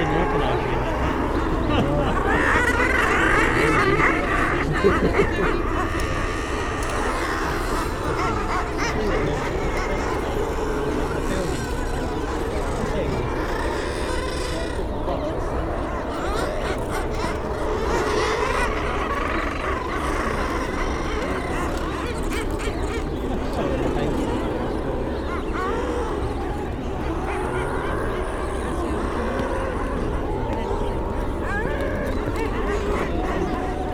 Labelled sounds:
Common Murre (Uria aalge)